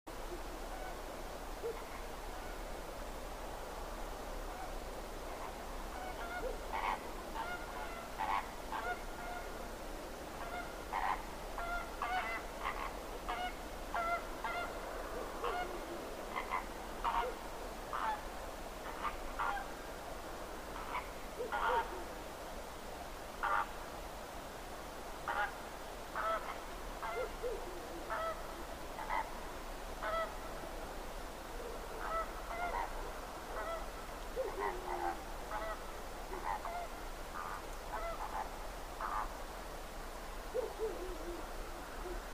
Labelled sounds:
Greater Flamingo (Phoenicopterus roseus)
- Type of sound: ? flight call
- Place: Spain